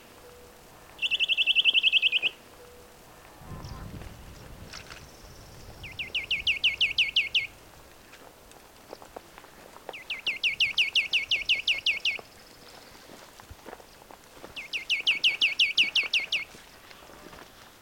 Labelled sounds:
White-naped Tit (Machlolophus nuchalis)
- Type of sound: song
- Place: Balachod Nani, Kutch, Gujarat, India
- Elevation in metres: 130
- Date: 2012-02-20 17:00
- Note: One bird in treetops. Phot Mahadew Forest